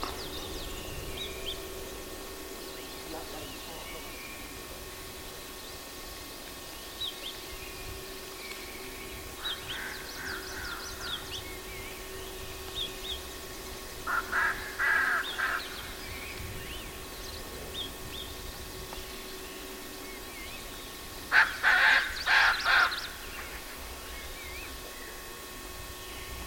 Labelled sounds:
Koklass Pheasant (Pucrasia macrolopha)
- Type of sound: song